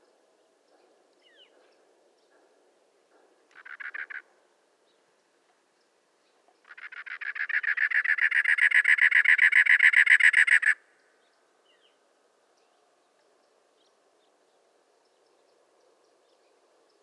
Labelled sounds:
Cactus Wren (Campylorhynchus brunneicapillus)